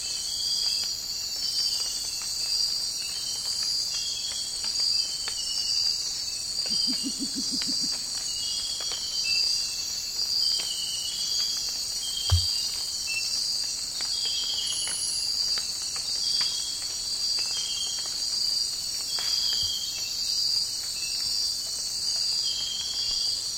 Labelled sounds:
Spectacled Owl (Pulsatrix perspicillata)